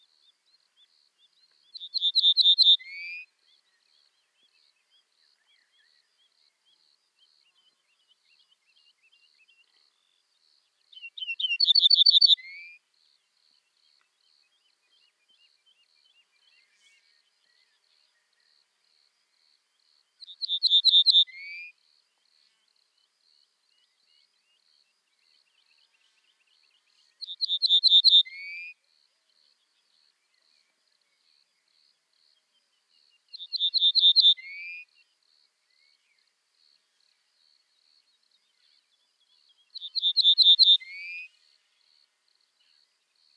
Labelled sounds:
Ortolan Bunting (Emberiza hortulana)
- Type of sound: song
- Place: Puimoisson, Alpes-de-Haute-Provence, Provence-Alpes-Côte d'Azur, France
- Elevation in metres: 650
- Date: 2018-06-17 06:30